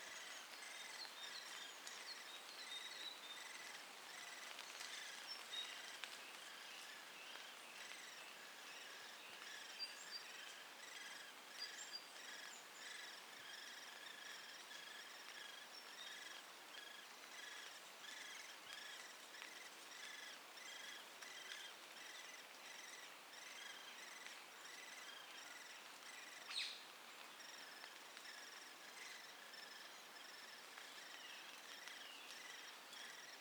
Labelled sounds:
Great Spotted Woodpecker (Dendrocopos major)
- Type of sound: begging call